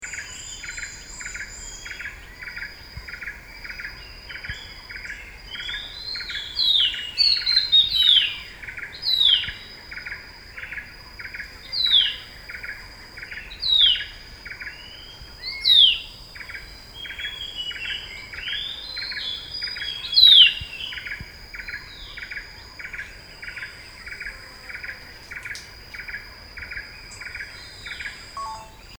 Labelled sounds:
Buff-breasted Babbler (Pellorneum tickelli)
- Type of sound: song
- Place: Japanese garden. Bukit Tinggi, Pahang, Malaysia
- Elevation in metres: 1000
- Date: 2018-03-17 08:00